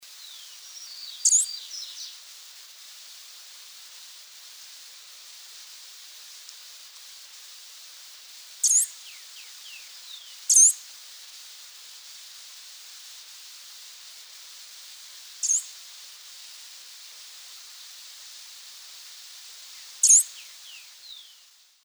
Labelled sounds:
Swallow Tanager (Tersina viridis)
- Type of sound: call
- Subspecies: viridis
- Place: Casca d'Anta, Parque Nacional da Serra da Canastra, Minas Gerais, Brazil
- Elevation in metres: 900
- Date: 1998-10-21 09:45
- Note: Road to Casca d'Anta. Single female plumaged bird at top of bare tree